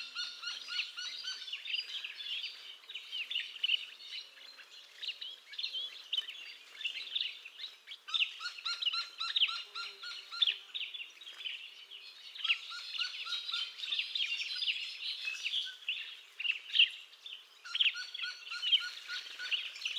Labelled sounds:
Grey Silky-flycatcher (Ptiliogonys cinereus)
- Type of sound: call